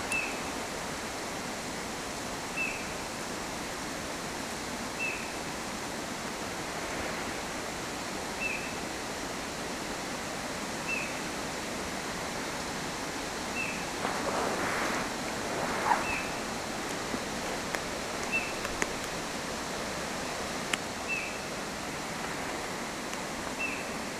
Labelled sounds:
Eurasian Bullfinch (Pyrrhula pyrrhula)
- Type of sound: call